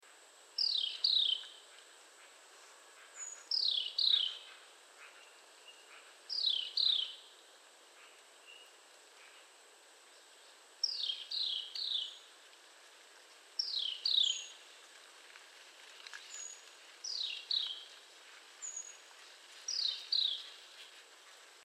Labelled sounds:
House Wren (Troglodytes aedon)
- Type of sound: call
- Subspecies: cahooni
- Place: Mesa El Campanero, Yécora, Sonora, Mexico
- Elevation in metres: 2100
- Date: 2019-07-29 10:56
- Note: different individual from recorded earlier ( XC513081)